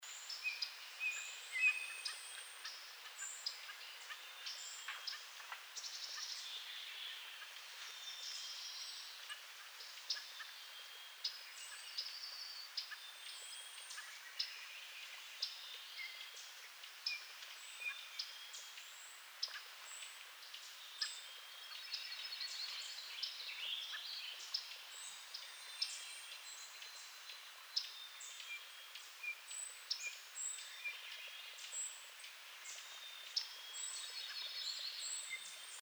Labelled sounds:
Canada Jay (Perisoreus canadensis)
- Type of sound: call
- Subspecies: albescens
- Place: Moberly Lake Provincial Park, near Chetwynd, British Columbia, Canada
- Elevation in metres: 700
- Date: 2014-06-20 06:55
- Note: includes many soft little calls in between the few louder calls [probably a family group]; first of two recordings of this group